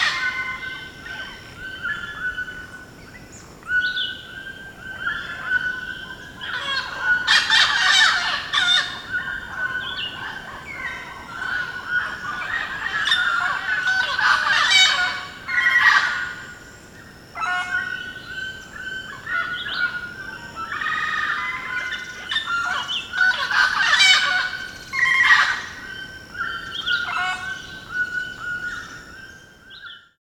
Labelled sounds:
Southern Mealy Amazon (Amazona farinosa)
- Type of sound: song